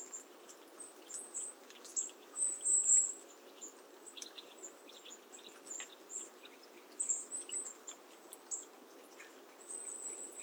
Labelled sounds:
Eurasian Nuthatch (Sitta europaea)
- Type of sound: call